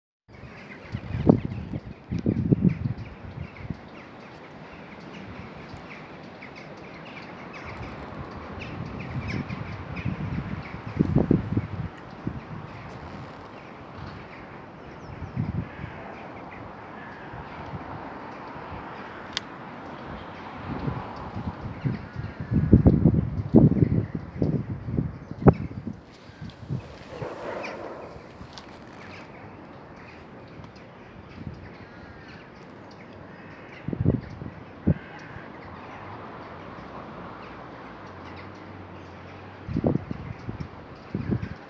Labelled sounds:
Western Jackdaw (Coloeus monedula)
- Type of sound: song
- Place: Achaia (near Patra), Western Greece, Decentralized Administration of Peloponnese, Western Greece and the Ionian, Greece
- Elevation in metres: 90
- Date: 2019-01-01 11:55